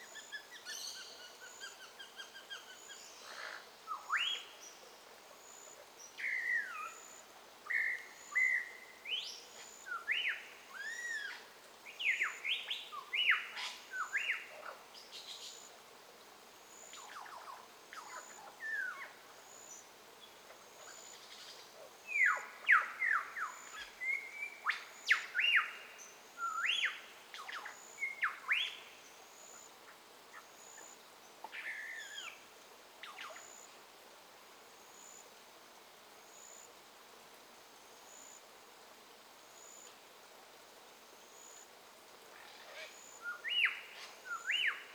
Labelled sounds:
Superb Lyrebird (Menura novaehollandiae)
- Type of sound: call